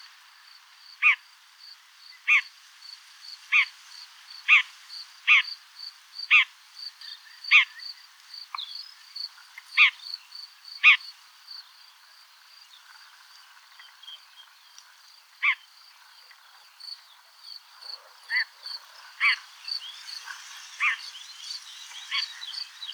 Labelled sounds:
Red-backed Shrike (Lanius collurio)
- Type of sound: call
- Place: Enisala, Comuna Sarichioi, Județul Tulcea, Romania
- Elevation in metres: 20
- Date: 2014-06-24 18:30